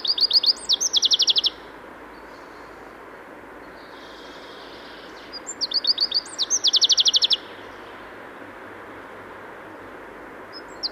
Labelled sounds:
Common Chaffinch (Fringilla coelebs)